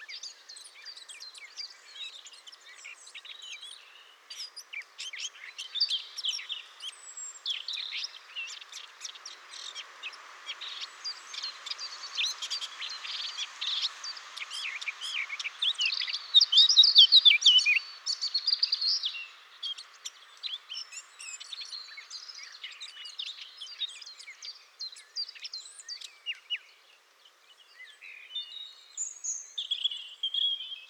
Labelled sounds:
Eurasian Blackcap (Sylvia atricapilla)
- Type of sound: subsong